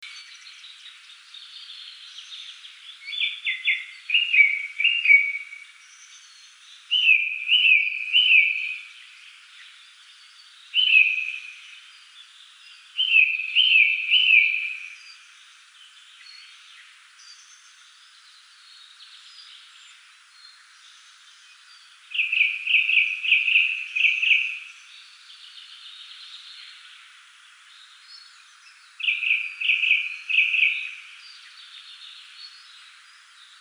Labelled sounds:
Song Thrush (Turdus philomelos)
- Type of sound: alarm call, song
- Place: Fischach (near Augsburg), Schwaben, Bayern, Germany
- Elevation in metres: 280
- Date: 2016-06-28 06:30